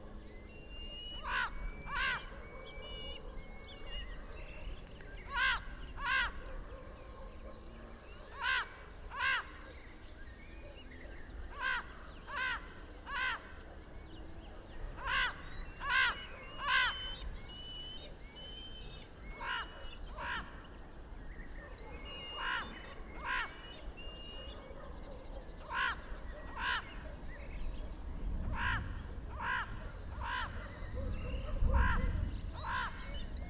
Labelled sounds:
Yellow-headed Amazon (Amazona oratrix)
- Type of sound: call